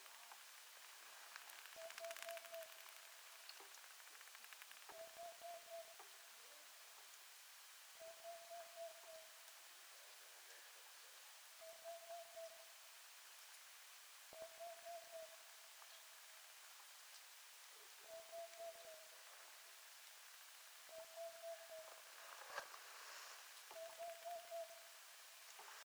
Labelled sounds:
Whiskered Screech Owl (Megascops trichopsis)
- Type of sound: song